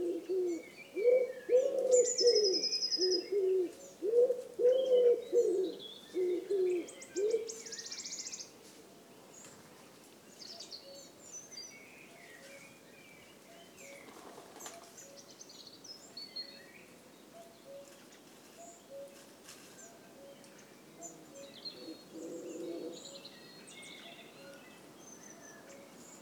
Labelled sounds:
Common Wood Pigeon (Columba palumbus)
- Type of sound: song